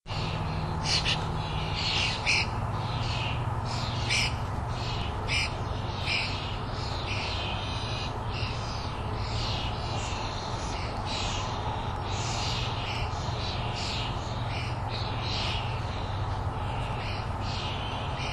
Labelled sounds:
Common Starling (Sturnus vulgaris)
- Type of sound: call
- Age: juvenile
- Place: Yard, Croton, New York, United States
- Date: 2011-08-14 09:15
- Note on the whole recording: Note: Introduced population. Group of juveniles. Unseen; unknown behavior